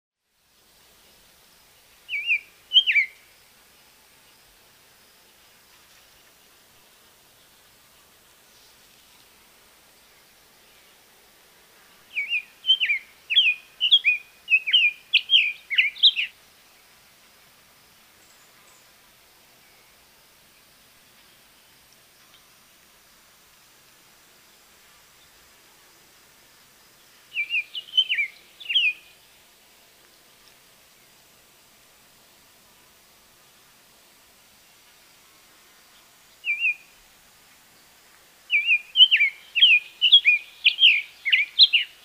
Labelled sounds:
Summer Tanager (Piranga rubra)
- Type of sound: song
- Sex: male
- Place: Box Canyon, Pima County, Arizona, United States
- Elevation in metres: 1500
- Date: 2019-07-23 17:25